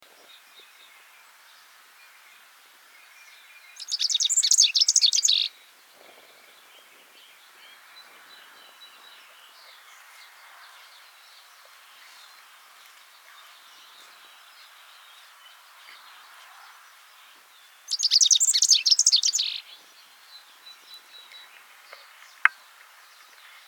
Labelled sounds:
Rufous-crowned Sparrow (Aimophila ruficeps)
- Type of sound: song
- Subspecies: ruficeps
- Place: Watermelon Canyon, San Bernardino County, California, United States
- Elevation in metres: 550
- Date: 2015-05-09 07:39
- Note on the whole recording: Same bird as XC408154